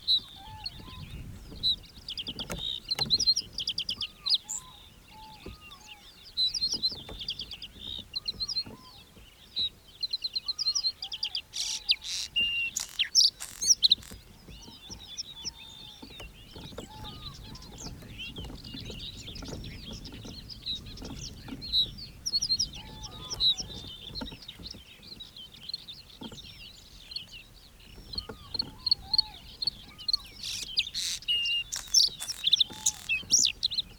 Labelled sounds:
Bluethroat (Luscinia svecica)
- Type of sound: song